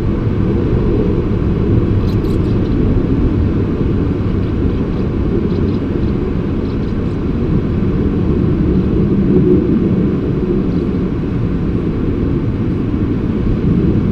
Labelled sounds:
Sand Martin (Riparia riparia)